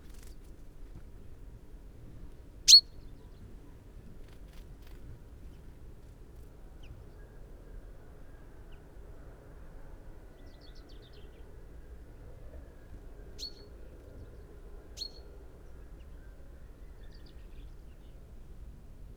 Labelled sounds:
Common Chaffinch (Fringilla coelebs)
- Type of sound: call, song, wing beats
- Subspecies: coelebs
- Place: Ryedale District (near Helperthorpe), North Yorkshire, England, United Kingdom
- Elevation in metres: 80
- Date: 2022-01-13 08:32